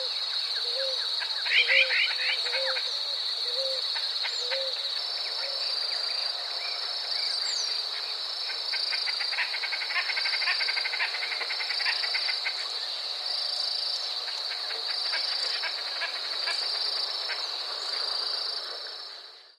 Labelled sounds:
Henna-capped Foliage-gleaner (Clibanornis rectirostris)
- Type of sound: call
- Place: Parque Nacional de Ilha Grande, São Jorge do Patrocínio, Paraná., Brazil
- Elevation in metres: 380
- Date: 2020-08-30 07:30